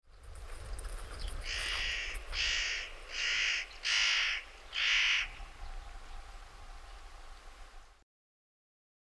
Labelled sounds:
Spotted Nutcracker (Nucifraga caryocatactes)
- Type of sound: call
- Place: Gmina Iłowo-Osada (near Iłowo-Osada), działdowski, warmińsko-mazurskie, Poland
- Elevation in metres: 140
- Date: 2017-01-01 10:00